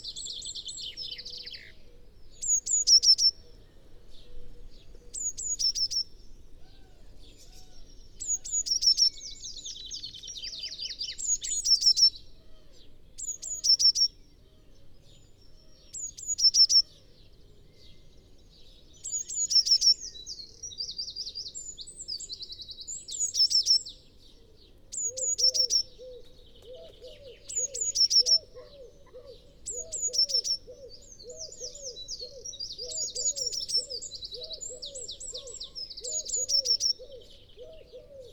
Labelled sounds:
Eurasian Blue Tit (Cyanistes caeruleus)
- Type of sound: call
- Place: Ryedale District (near Helperthorpe), North Yorkshire, England, United Kingdom
- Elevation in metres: 80
- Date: 2017-05-03 05:14
- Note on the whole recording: Blue tit call ... song ..? not filtered ... parabolic ... background noise